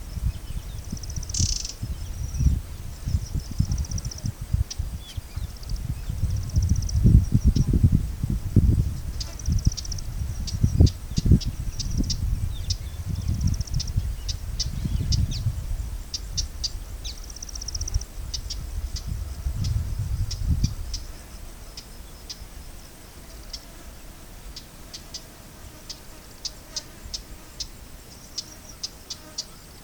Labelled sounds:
Western Olivaceous Warbler (Iduna opaca)
- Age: adult
- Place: University Campus, Maiduguri, Borno, Nigeria
- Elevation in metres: 340
- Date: 2020-10-20 09:00